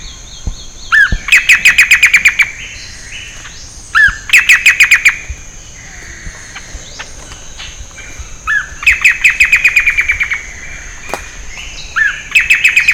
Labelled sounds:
Blackish Antbird (Cercomacroides nigrescens)
- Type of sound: song
- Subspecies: nigrescens
- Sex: male
- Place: São Sebastião do Uatumã, Amazonas, Brazil
- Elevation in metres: 10
- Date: 2016-07-06 08:00